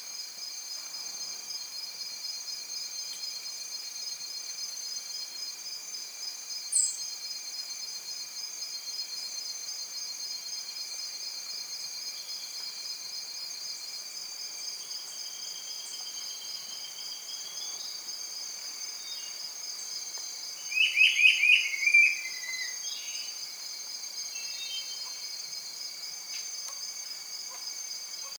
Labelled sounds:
Brown-billed Scythebill (Campylorhamphus pusillus)
- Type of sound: song